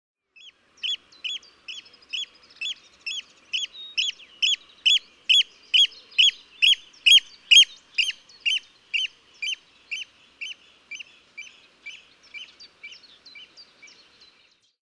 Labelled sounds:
Eurasian Oystercatcher (Haematopus ostralegus)
- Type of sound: call
- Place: Scherpenisse, Tholen, Zeeland, Netherlands
- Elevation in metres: 0
- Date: 2019-05-23 07:15
- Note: Single bird in flight passing by